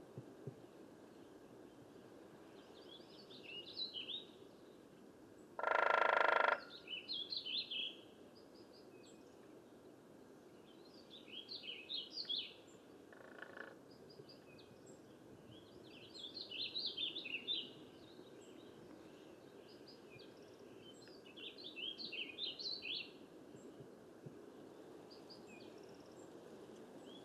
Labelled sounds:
Hairy Woodpecker (Leuconotopicus villosus)
- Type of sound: drumming